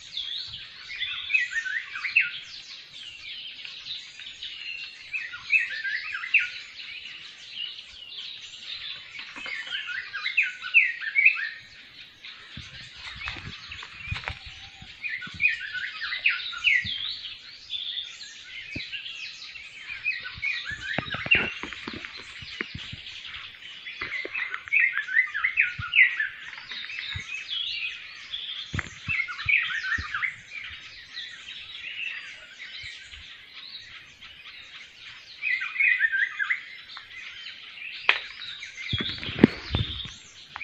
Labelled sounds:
African Hill Babbler (Sylvia abyssinica)
- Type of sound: song